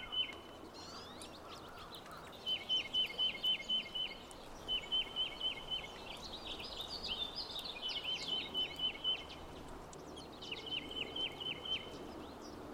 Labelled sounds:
Tufted Titmouse (Baeolophus bicolor)
- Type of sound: call